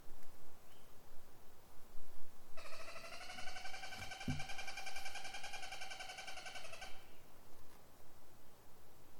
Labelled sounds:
Chilean Hawk (Accipiter chilensis)
- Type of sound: song
- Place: Pucón, Cautín, IX Región, Chile
- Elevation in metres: 1100
- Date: 2015-01-09 15:00